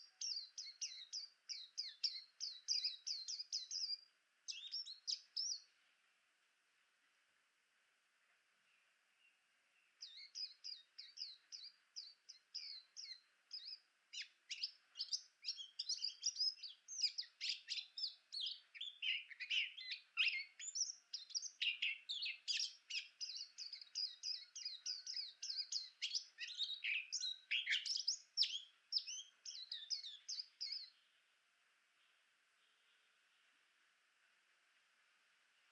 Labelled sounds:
Swinhoe's White-eye (Zosterops simplex)